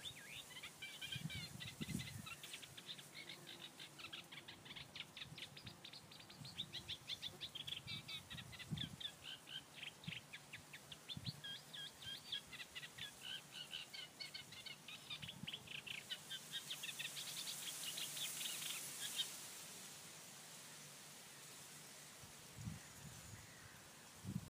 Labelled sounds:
Eurasian Reed Warbler (Acrocephalus scirpaceus)
- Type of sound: song